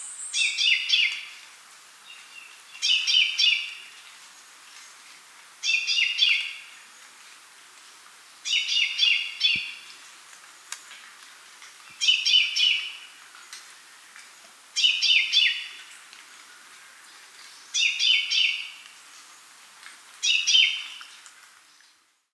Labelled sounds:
Common Chaffinch (Fringilla coelebs)
- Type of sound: call